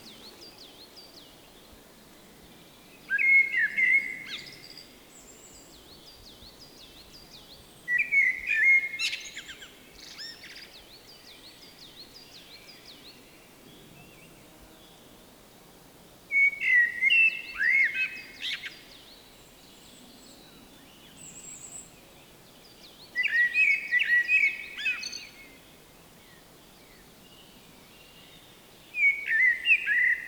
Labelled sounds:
Common Blackbird (Turdus merula)
- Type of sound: song